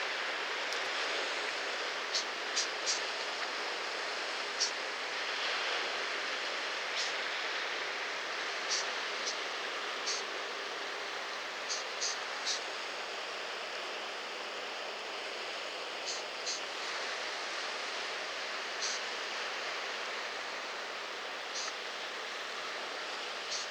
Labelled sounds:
Eurasian Reed Warbler (Acrocephalus scirpaceus)